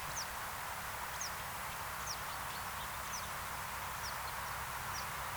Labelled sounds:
Western Yellow Wagtail (Motacilla flava)
- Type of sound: flight call
- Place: Gemeinde Schlins (near Schlins), Feldkirch, Vorarlberg, Austria
- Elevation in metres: 480
- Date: 2021-09-05 10:00
- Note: ZOOM H4n Pro, open field, "DayMig"